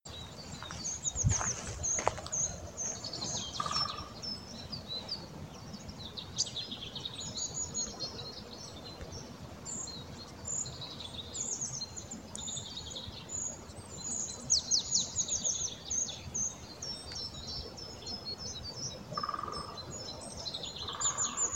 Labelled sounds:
Short-toed Treecreeper (Certhia brachydactyla)
- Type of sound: call, "srii and tu calls"
- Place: Darda, Općina Darda, Osijek-Baranja County, Croatia
- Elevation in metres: 90
- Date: 2022-02-18 08:30